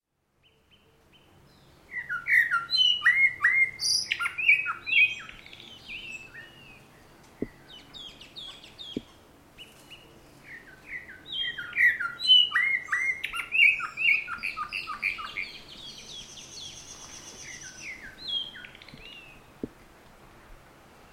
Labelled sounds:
Blue-and-white Mockingbird (Melanotis hypoleucus)
- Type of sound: song
- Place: Beyond entrance track to Reserva Natural Atitilan, Guatemala
- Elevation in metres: 1600
- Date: 2018-07-20 06:30
- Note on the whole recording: Bird singing from dense scrub in overgrown garden; seen poorly